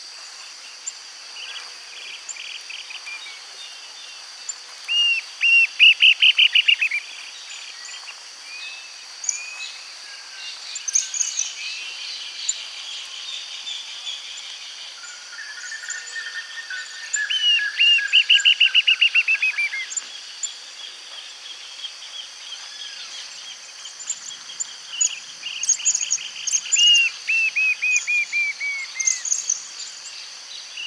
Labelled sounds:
Narrow-billed Woodcreeper (Lepidocolaptes angustirostris)
- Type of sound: song